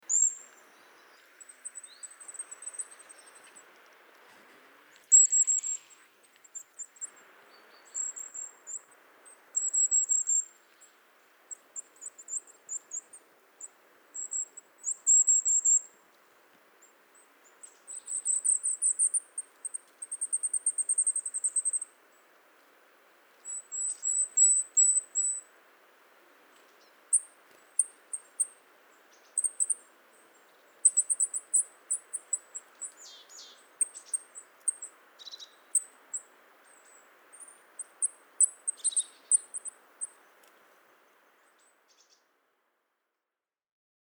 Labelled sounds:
Goldcrest (Regulus regulus)
- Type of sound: call, song
- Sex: male
- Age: adult
- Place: Rotlia Stange, County of Hedmark, Norway
- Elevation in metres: 150
- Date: 2022-02-26 15:15